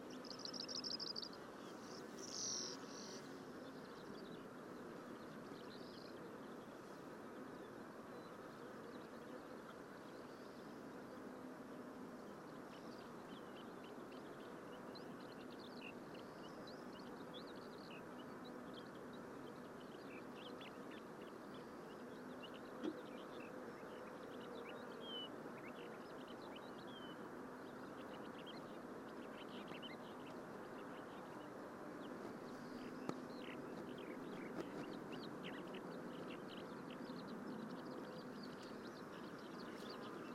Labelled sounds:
Calandra Lark (Melanocorypha calandra)
- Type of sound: song